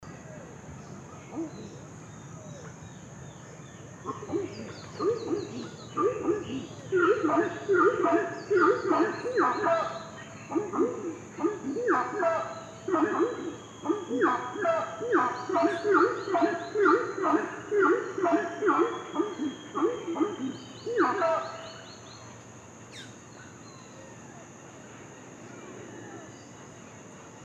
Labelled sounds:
Horned Screamer (Anhima cornuta)
- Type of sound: song
- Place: Reserva Patevaca, Finca Pastora, Arauca, Colombia
- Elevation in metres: 130
- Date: 2022-11-06 06:56